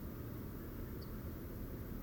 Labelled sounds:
Ortolan Bunting (Emberiza hortulana)
- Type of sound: nocturnal flight call
- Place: Saint-Junien, Haute-Vienne, Nouvelle-Aquitaine, France
- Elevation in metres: 220
- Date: 2021-09-12 03:53